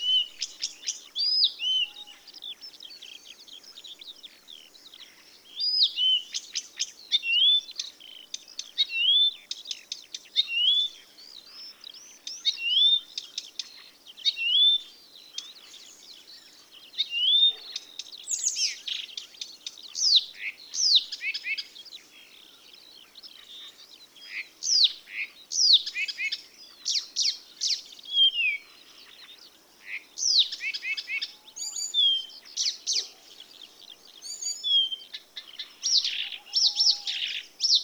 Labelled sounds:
Blyth's Reed Warbler (Acrocephalus dumetorum)